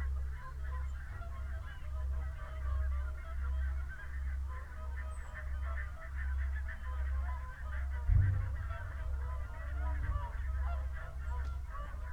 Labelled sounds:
Barnacle Goose (Branta leucopsis)